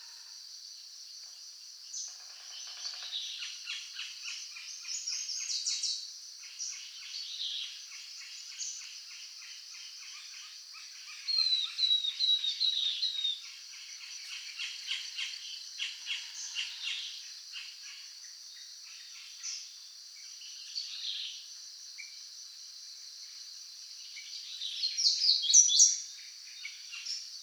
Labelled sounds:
Northern Beardless Tyrannulet (Camptostoma imberbe)